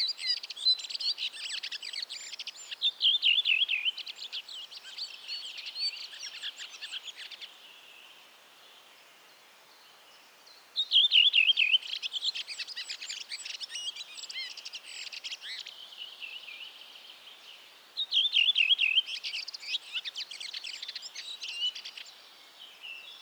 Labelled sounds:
Redwing (Turdus iliacus)
- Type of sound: song